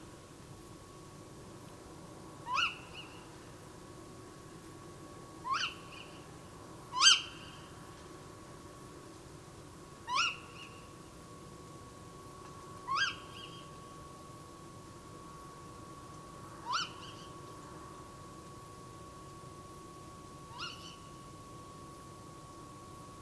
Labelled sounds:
Tawny Owl (Strix aluco)
- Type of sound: call